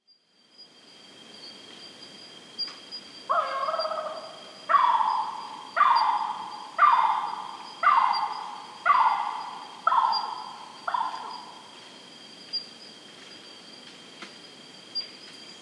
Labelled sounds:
Orange-footed Scrubfowl (Megapodius reinwardt)
- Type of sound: song
- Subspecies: castanonotus
- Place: Wallaman Falls Rd, Girringun National Park, Queensland, Australia
- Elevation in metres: 600
- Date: 2018-09-07 04:00